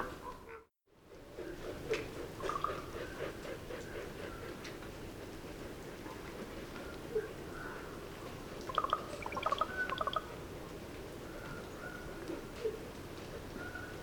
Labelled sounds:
Northern Raven (Corvus corax)
- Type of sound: call